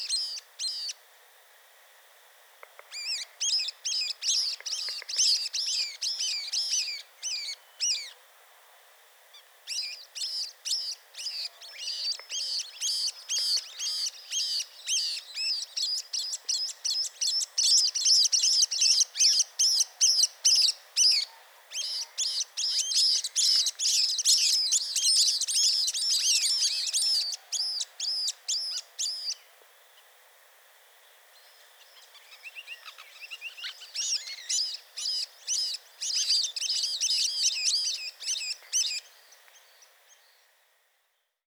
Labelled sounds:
White-collared Swift (Streptoprocne zonaris)
- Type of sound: flight call